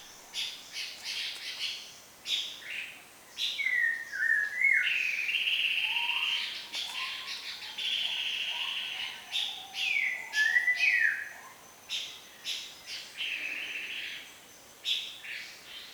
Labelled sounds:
Abbott's Babbler (Malacocincla abbotti)